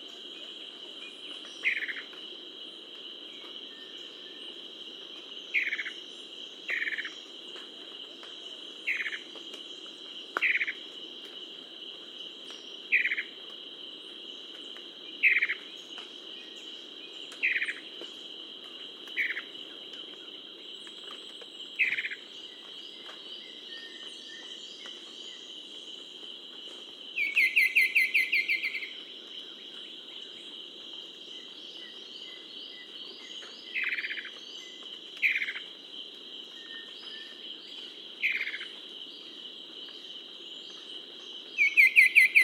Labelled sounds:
Bicolored Antvireo (Dysithamnus occidentalis)